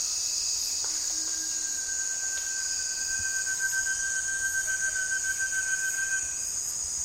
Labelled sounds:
Shining Flycatcher (Myiagra alecto)
- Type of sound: song
- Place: Weda, Central Halmahera, North Maluku, Indonesia
- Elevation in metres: 200
- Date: 2013-09-17 08:00